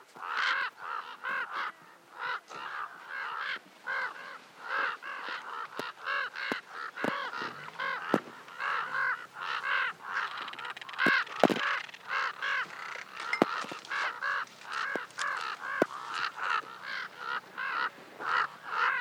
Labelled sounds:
Northern Raven (Corvus corax)
- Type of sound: call